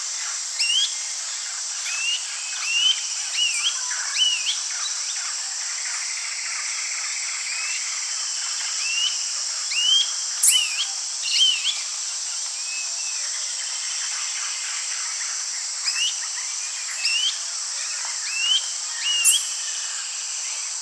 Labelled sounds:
Grey-crowned Flatbill (Tolmomyias poliocephalus)
- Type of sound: song